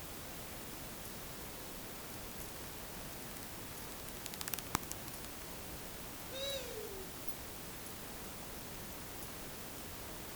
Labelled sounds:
Long-eared Owl (Asio otus)
- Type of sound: song